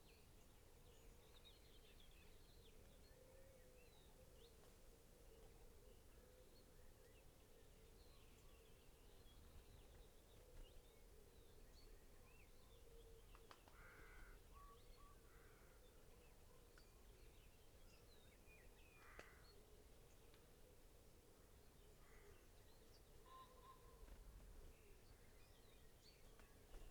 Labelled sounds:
Common Linnet (Linaria cannabina)
- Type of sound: song